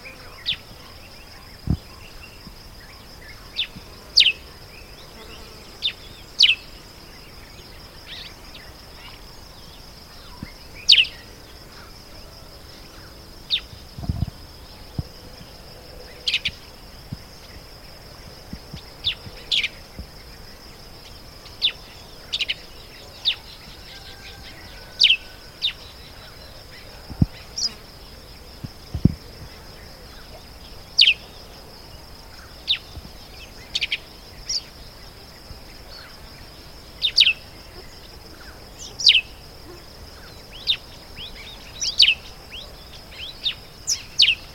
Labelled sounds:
Kenya Sparrow (Passer rufocinctus)
- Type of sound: call